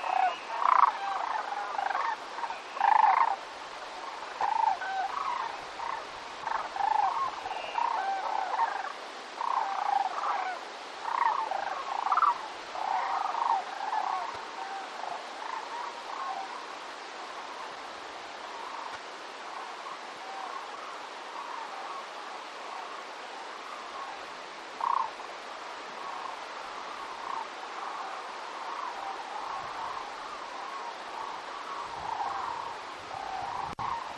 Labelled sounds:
Sandhill Crane (Antigone canadensis)
- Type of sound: call